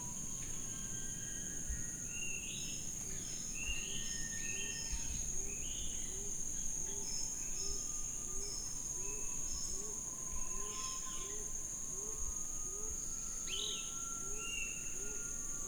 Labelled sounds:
Giant White-eye (Megazosterops palauensis)
- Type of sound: call